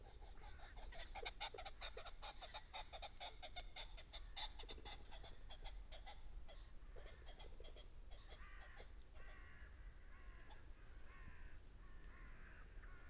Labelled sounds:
Common Pheasant (Phasianus colchicus)
- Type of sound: call
- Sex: male
- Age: adult
- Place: Ryedale District, (near West Lutton), North Yorkshire, England, United Kingdom
- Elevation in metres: 100
- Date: 2020-12-28 09:14